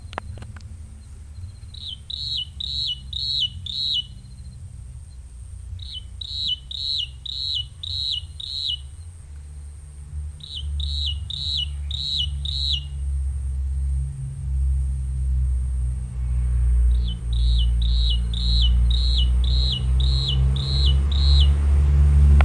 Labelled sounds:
Javan Bush Warbler (Locustella montis)
- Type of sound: song
- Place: Old Mushroom Factory Cangar East Java, Indonesia
- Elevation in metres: 1580
- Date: 2016-08-29 15:30